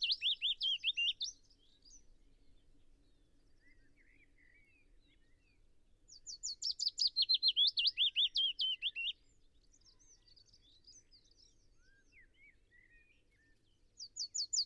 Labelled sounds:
Willow Warbler (Phylloscopus trochilus)
- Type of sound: song